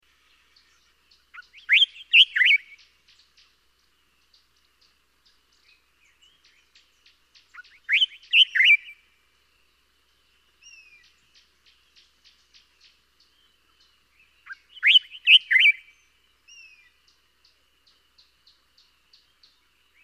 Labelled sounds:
Dark-capped Bulbul (Pycnonotus tricolor)
- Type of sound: song
- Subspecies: tricolor
- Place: Kruger NP, South Africa
- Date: 2007-01-12
- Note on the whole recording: Dark-capped (blackeyed) Bulbul